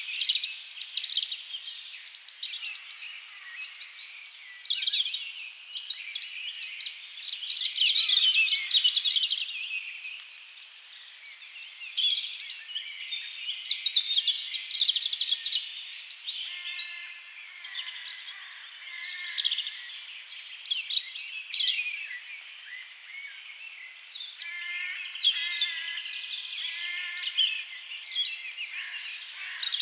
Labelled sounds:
European Robin (Erithacus rubecula)
- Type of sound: song